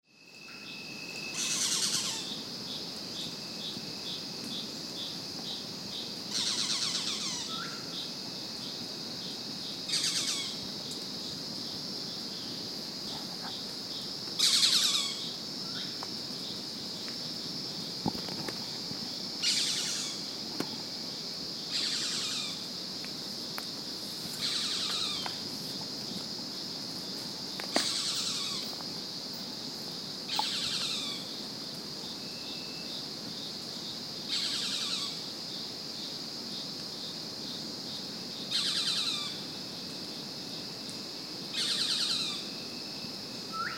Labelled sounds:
Boat-billed Flycatcher (Megarynchus pitangua)
- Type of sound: song
- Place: Reserva Natural La Ceiba (Zapotillo - Loja) Cabeza de Toro, Ecuador
- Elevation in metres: 460
- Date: 2015-04-30 15:00